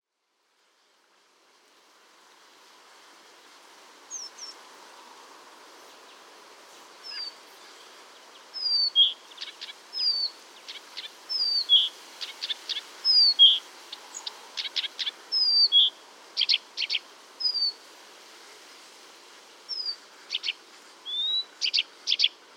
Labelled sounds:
Blyth's Reed Warbler (Acrocephalus dumetorum)
- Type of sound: imitation, song
- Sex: male
- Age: adult
- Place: Sollentuna, Stockholm Municipality, Stockholms län, Sweden
- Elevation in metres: 40
- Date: 2022-06-25 05:30